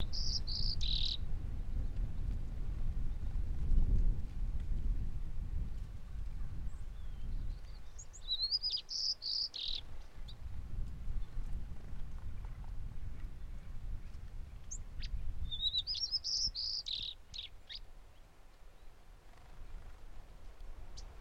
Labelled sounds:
White-crowned Sparrow (Zonotrichia leucophrys)
- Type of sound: call, song
- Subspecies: gambelii
- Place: Peckham Road, Santa Cruz County, California, United States
- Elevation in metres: 90
- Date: 2013-11-03 14:30
- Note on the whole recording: About 20 immature Gambel's White-crowned Sparrows were in the area (no adults present). A few adult and immature Pugetensis White-crowned Sparrows were also nearby. This is probably one of the better general areas for Gambel's White-crowneds in Santa Cruz County, although it is likely that Pugetensis still usually outnumber them. Recorded with a Sennheiser shotgun mic and a Marantz PMD661 Recorder from the UC Santa Cruz Biology Teaching Lab. Recorded as a WAV file, converted to mp3